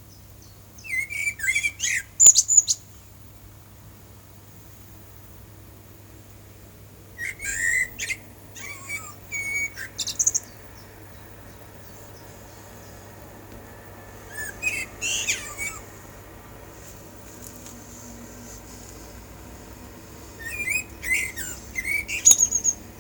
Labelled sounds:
Common Blackbird (Turdus merula)
- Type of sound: song